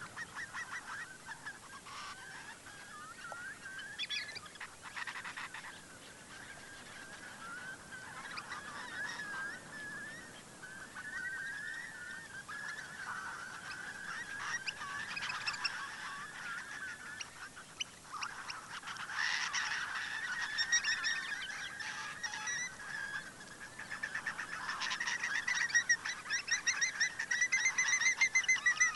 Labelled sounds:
Eurasian Whimbrel (Numenius phaeopus)
- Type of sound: chatter